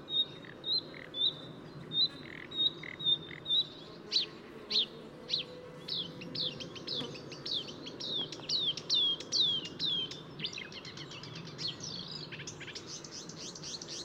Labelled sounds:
Marsh Warbler (Acrocephalus palustris)
- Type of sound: song